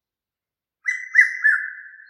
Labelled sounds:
Red-chested Cuckoo (Cuculus solitarius)
- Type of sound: song
- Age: adult
- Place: Grootvadersbosch, Western Cape, South Africa
- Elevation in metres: 400
- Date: 2021-12-12 06:00
- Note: Loudness normalised & noise reduced in audacity